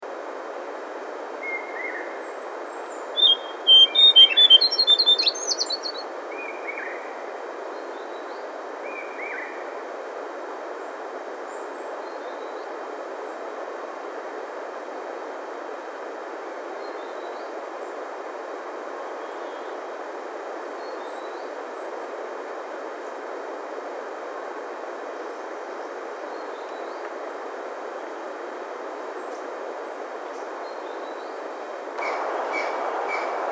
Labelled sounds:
Rusty-bellied Shortwing (Brachypteryx hyperythra)
- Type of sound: song
- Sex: male
- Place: Mishmi Hills, above Hunli (2), Arunachal Pradesh, India
- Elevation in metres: 2300
- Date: 2013-04-08 11:01
- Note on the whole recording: This is the full song given in response to playback - two cuts of the same bird made about five minutes apart are joined together. In dense bamboo and brush. Different bird to that on XC156819